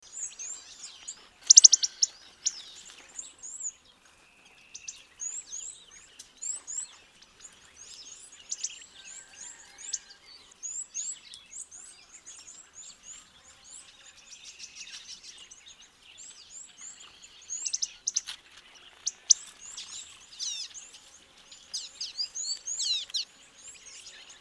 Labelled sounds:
Black-faced Firefinch (Lagonosticta larvata)
- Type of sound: call
- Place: Gambela, trail from the Metu road to the Baro River, Ethiopia
- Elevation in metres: 460
- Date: 2014-12-14 15:00
- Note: calls from a male bird in response to playback of Pearl-spotted Owlet. While calling the bird was perched low in roadside scrub, and associating with a flock of Red-cheeked Cordon-Bleus and Northern Masked-Weavers